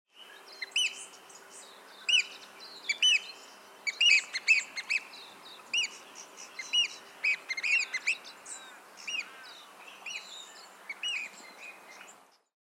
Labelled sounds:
Pied Oystercatcher (Haematopus longirostris)
- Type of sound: flight call
- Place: Phillip Island (near Newhaven), Bass Coast Shire, Victoria, Australia
- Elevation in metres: 0
- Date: 2020-11-03 09:00
- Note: Two birds overhead